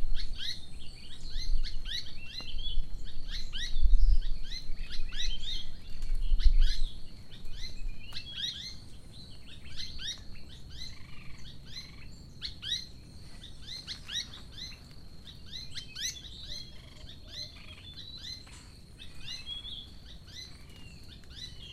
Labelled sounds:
Azara's Spinetail (Synallaxis azarae)
- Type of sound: song